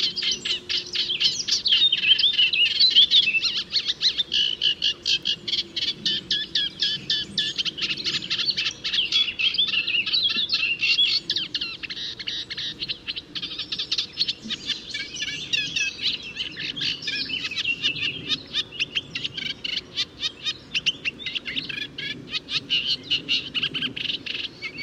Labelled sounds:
Eurasian Reed Warbler (Acrocephalus scirpaceus)
- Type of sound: song